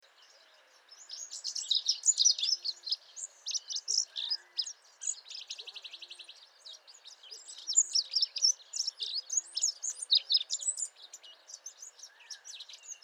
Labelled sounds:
Indigo Bunting (Passerina cyanea)
- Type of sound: song
- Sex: male
- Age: adult
- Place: Portal, Arizona, United States
- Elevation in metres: 1400
- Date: 2022-04-21 08:28
- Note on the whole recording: multiple migrants singing, a scarce migrant here; best songs are in the first minute, then rather distant, better again toward the end but not very loud